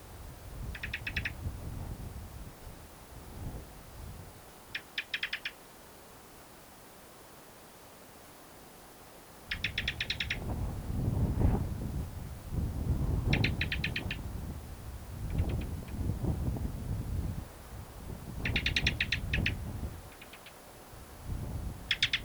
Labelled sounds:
Ring Ouzel (Turdus torquatus)
- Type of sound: call, flight call, nocturnal call, nocturnal flight call
- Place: Schlappinerjoch, Gargellen, Bez. Bludenz, Vorarlberg, Austria
- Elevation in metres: 2200
- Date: 2021-09-22 06:30
- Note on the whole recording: "DawnMig", mountain pass, 2200m, various calls